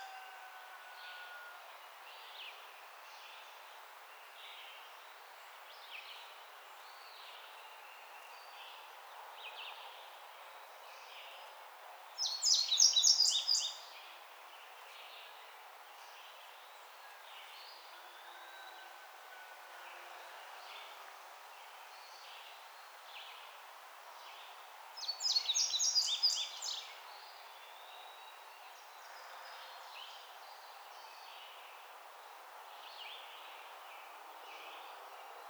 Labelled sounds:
Indigo Bunting (Passerina cyanea)
- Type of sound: call